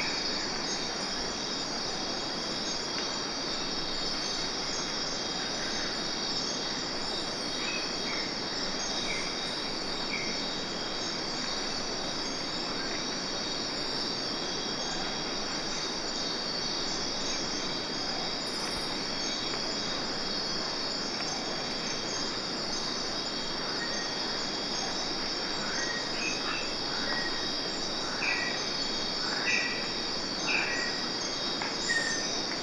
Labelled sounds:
Fearful Owl (Asio solomonensis)